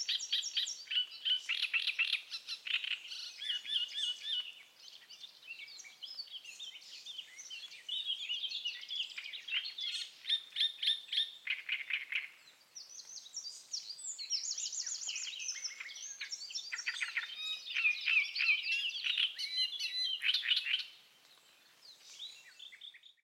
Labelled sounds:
Great Reed Warbler (Acrocephalus arundinaceus)
- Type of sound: song